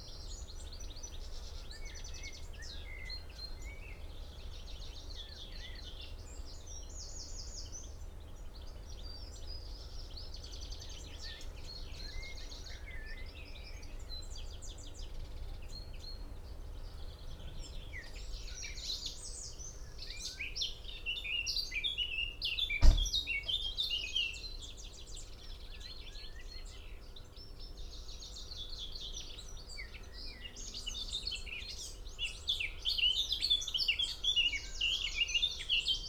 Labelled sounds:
Eurasian Blackcap (Sylvia atricapilla)
- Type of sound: song